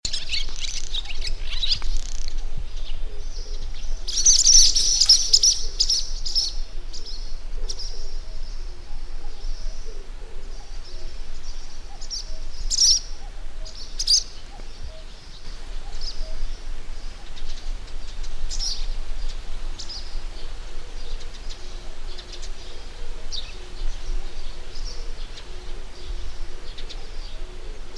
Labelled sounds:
Barn Swallow (Hirundo rustica)
- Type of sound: call, flight call
- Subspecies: saturata
- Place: Honghe National Nature Reserve, Heilongjiang, China
- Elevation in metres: 50
- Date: 2012-07-01 16:00
- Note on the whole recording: Nesting on the research building in the National Park